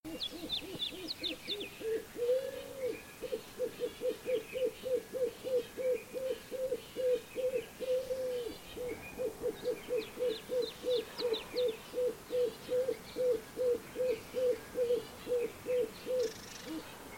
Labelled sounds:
Speckled Pigeon (Columba guinea)
- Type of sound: call
- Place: Carnarvon, Bo-Karoo, Northern Cape, South Africa
- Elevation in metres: 1100
- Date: 2016-08-14 16:00
- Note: Seen and heard calling from a rocky cliff face in the late afternoon. The few long notes are rather unusual for this species